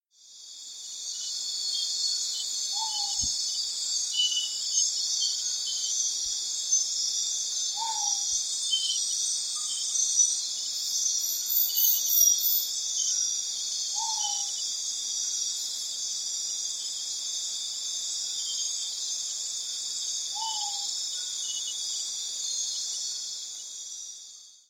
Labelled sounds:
Tawny-bellied Screech Owl (Megascops watsonii)
- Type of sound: call
- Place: Roura, Crique Saint-Georges, French Guiana
- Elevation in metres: 10
- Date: 2019-06-16 00:30